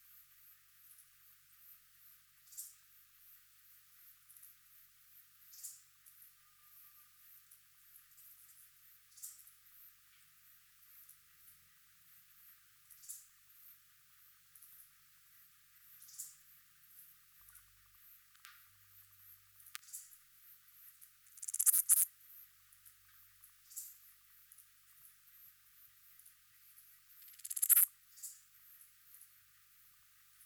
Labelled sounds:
Zapatero's Saddle Bush-cricket (Albarracinia zapaterii)
- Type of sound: calling song